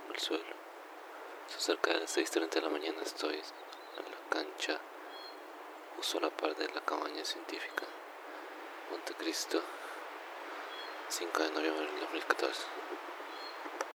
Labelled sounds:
Brown-backed Solitaire (Myadestes occidentalis)
- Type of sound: call